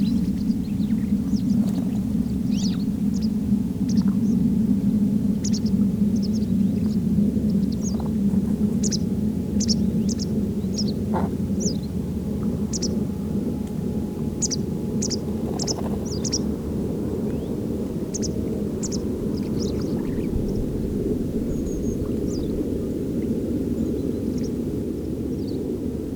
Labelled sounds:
White Wagtail (Motacilla alba)